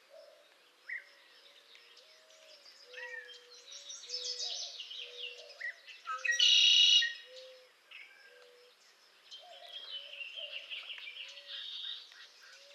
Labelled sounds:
Red-winged Blackbird (Agelaius phoeniceus)